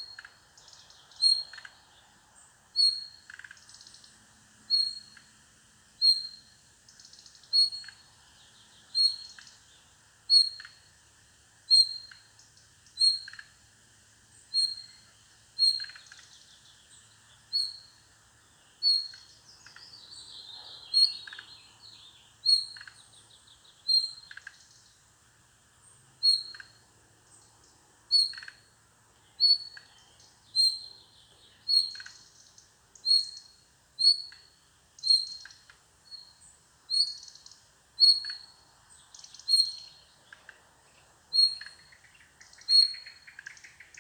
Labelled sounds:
Thrush Nightingale (Luscinia luscinia)
- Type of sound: alarm call